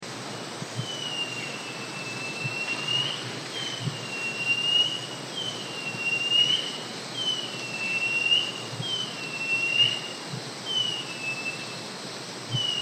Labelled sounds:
Cinereous Mourner (Laniocera hypopyrra)
- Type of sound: song
- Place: Río San Antonio, La Paz, Bolivia
- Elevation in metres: 300
- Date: 1997-08-13 11:48
- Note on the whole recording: Two birds. Score for single (out of many) 2-noted part